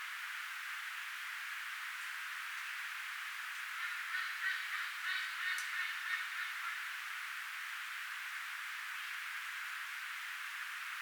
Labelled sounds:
Crowned Hornbill (Lophoceros alboterminatus)
- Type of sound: song